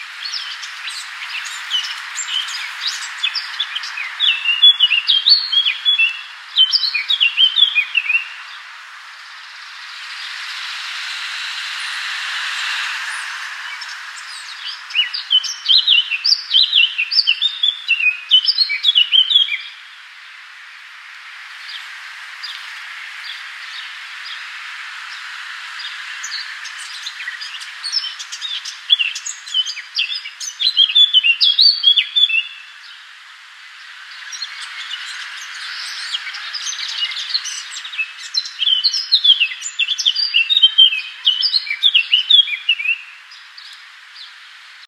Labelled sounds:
Eurasian Blackcap (Sylvia atricapilla)
- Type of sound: song